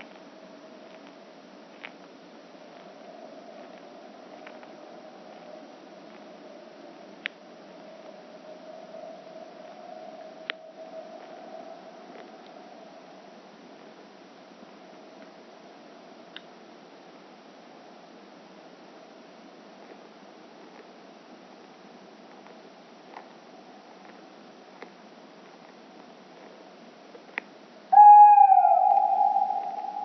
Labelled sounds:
Tawny Owl (Strix aluco)
- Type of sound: song